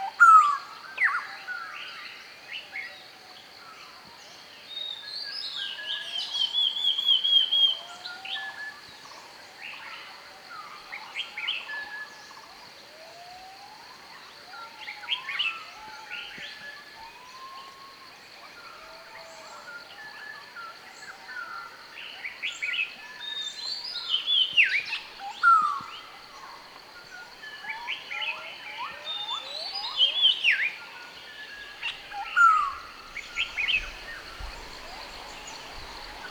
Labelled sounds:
Black-hooded Oriole (Oriolus xanthornus)
- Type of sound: song